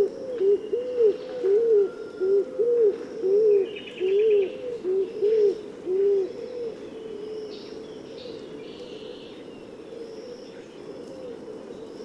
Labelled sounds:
Red-bellied Fruit Dove (Ptilinopus greyi)
- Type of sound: song